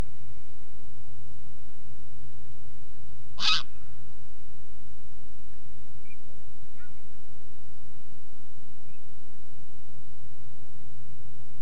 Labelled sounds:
Grey Heron (Ardea cinerea)
- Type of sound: flight call
- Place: Carne, Wexford, County Wexford, Ireland
- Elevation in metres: 0
- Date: 2022-12-11 08:00